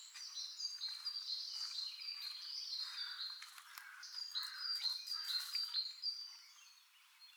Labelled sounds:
Great Tit (Parus major)
- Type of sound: song
- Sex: male
- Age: adult
- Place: Affligem, Vlaams-Brabant, Vlaanderen, Belgium
- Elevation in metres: 30
- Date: 2020-05-09 15:00